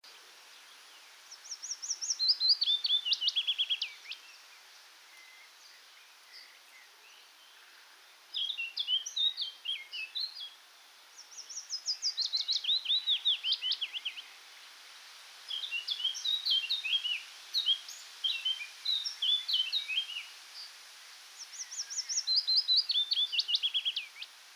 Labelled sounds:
Willow Warbler (Phylloscopus trochilus)
- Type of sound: song
- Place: Fallow land along "Niederneuendorfer Kanal", Germany
- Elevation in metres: 30
- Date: 2019-05-02 15:47